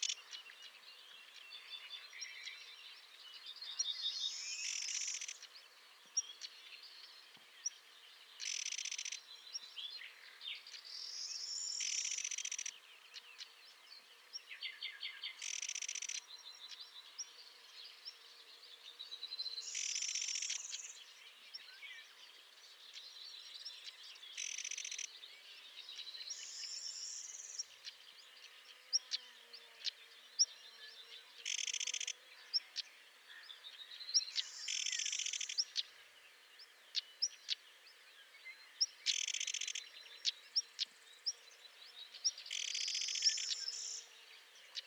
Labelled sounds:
Spectacled Warbler (Curruca conspicillata)